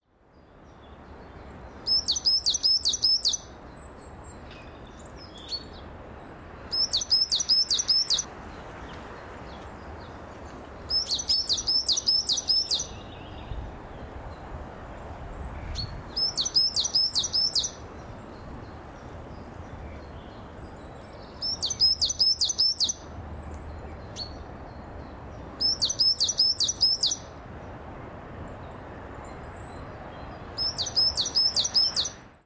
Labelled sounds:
Coal Tit (Periparus ater)
- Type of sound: song
- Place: Berlin, Berlin, Germany
- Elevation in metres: 70
- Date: 2010-04-01 00:00